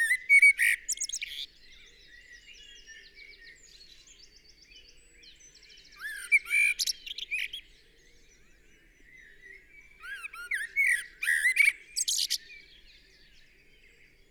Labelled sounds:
Common Blackbird (Turdus merula)
- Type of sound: song